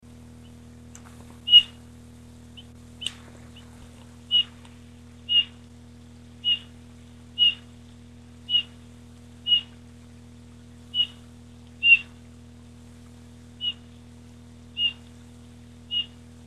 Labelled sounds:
Eurasian Bullfinch (Pyrrhula pyrrhula)
- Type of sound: call
- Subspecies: rosacea
- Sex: male
- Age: adult
- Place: Komsomolsky District, Khabarovsk Krai, Russian Federation
- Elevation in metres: 120
- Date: 1994-05-27 12:00